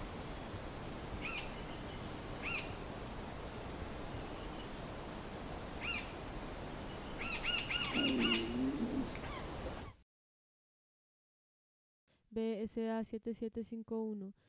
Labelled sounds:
Southern Mountain Cacique (Cacicus chrysonotus)